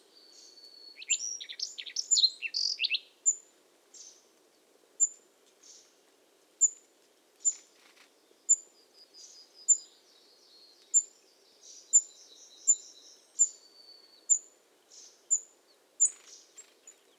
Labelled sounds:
Black-faced Bunting (Emberiza spodocephala)
- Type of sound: song
- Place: Kabansky District, Buryatiya Republits, Russian Federation
- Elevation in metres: 460
- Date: 2019-06-23 05:00